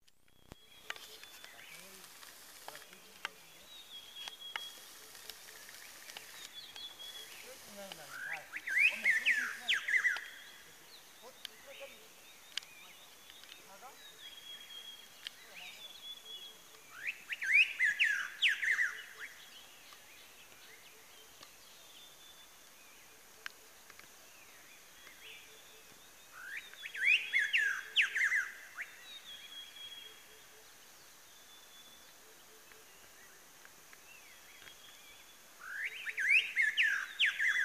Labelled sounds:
Striated Laughingthrush (Grammatoptila striata)
- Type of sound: call
- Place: Thimphu, Bhutan
- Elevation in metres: 2700
- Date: 2015-05-21 11:00